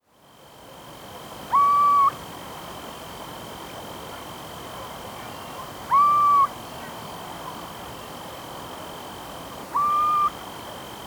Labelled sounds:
Little Owl (Athene noctua)
- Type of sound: call
- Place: Cabanas de Tavira (near Cabanas), Tavira, Faro, Portugal
- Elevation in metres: 0
- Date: 2020-03-09 18:54